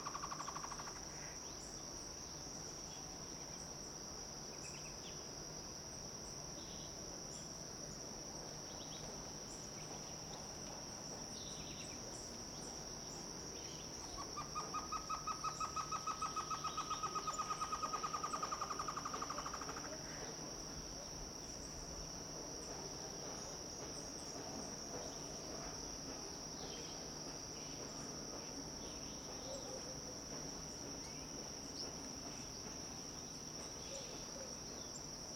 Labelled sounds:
Great Antshrike (Taraba major)
- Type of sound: song